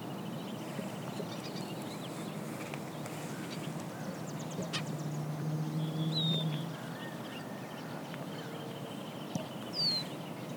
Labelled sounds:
Bullock's Oriole (Icterus bullockii)